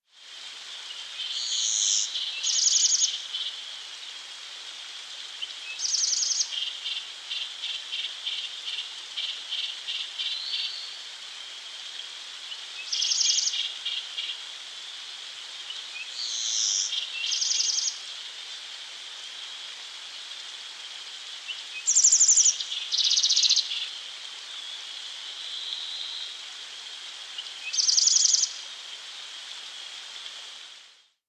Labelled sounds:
Band-tailed Seedeater (Catamenia analis)
- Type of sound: song
- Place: Cruz Conga area, Cajamarca, Peru
- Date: 2008-01-09 07:00
- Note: ID certainty 100%. (Archiv. tape 528 side A track 12 seq. A)